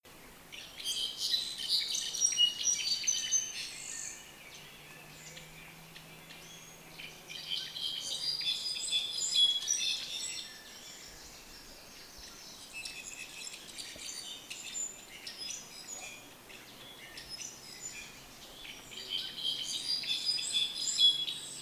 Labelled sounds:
Brown-backed Solitaire (Myadestes occidentalis)
- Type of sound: song
- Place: El Astillero, Reserva Comunal, San Bartolomé Milpas Altas, Sacatepequez, Guatemala
- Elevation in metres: 2300
- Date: 2013-04-19 06:40